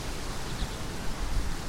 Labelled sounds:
Common Redpoll (Acanthis flammea)
- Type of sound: flight call
- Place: Noordwijkerhout, Noordwijkerhout, Zuid-Holland, Netherlands
- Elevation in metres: 10
- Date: 2020-09-27 10:00